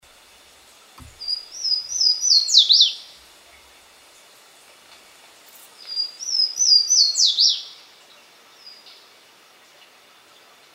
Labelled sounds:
Swainson's Warbler (Limnothlypis swainsonii)
- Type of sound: song
- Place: Schoolhouse Gap Trail, Great Smoky Mountains National Park, Tennessee, United States
- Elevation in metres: 500
- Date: 2012-06-13
- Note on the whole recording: 4th territory male about 300 yards in from the trail head in mixed Rhododendron and deciduous thicket